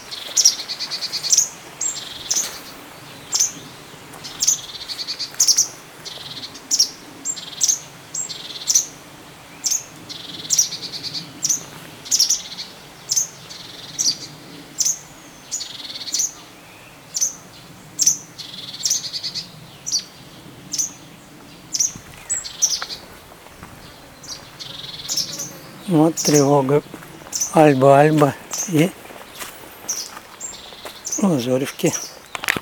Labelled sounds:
White Wagtail (Motacilla alba)
- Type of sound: alarm call